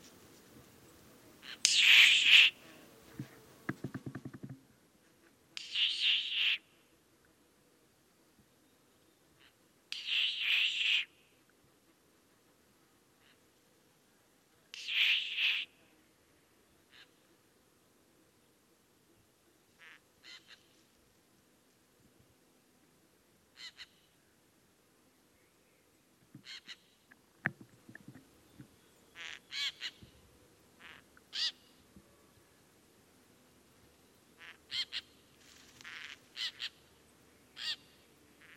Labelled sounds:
Inca Jay (Cyanocorax yncas)
- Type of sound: call
- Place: Hacienda Limon, Cajamarca, Peru
- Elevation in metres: 2000
- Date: 2015-06-17 10:00